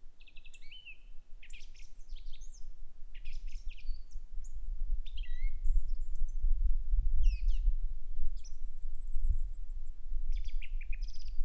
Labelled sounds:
Song Thrush (Turdus philomelos)
- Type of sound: song